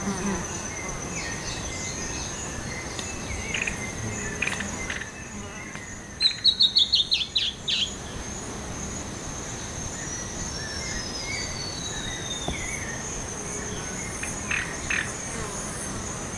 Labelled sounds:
Ochre-faced Tody-Flycatcher (Poecilotriccus plumbeiceps)
- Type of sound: song
- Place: PP Urugua-i, Misiones, Argentina
- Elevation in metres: 320
- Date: 2018-12-01 19:30